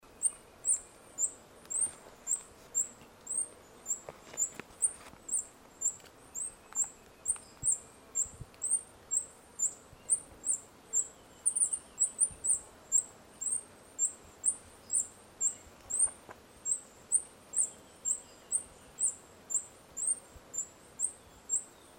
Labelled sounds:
Grey-chinned Hermit (Phaethornis griseogularis)
- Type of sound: song
- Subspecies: porcullae
- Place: El Caucho Biological Station, Tumbes, Peru
- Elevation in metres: 600
- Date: 2009-06-11 09:30
- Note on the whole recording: Natural song from a different individual (unseen, probably about 1m from ground) singing in brush at edge of grassy clearing